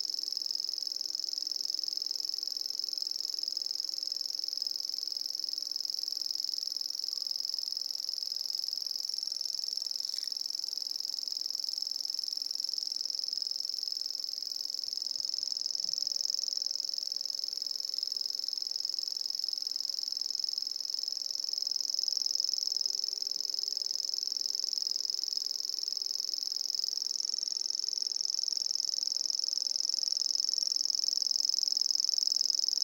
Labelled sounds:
Common Grasshopper Warbler (Locustella naevia)
- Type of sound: song